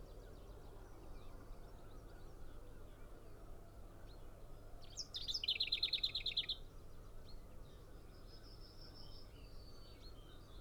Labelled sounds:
Lesser Whitethroat (Curruca curruca)